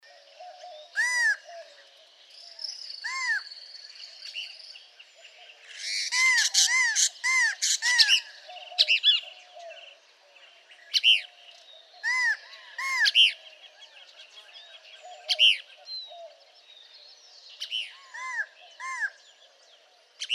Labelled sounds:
Cassin's Kingbird (Tyrannus vociferans)
- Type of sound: call
- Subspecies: vociferans
- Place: Los Hornos, Cajeme, Sonora, Mexico
- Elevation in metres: 40
- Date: 2018-07-18 05:48
- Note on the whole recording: primarily strafing perched Sinaloa Crows after 0:05, but mostly the kingbirds gave up after 0:25 and were just being their exuberant selves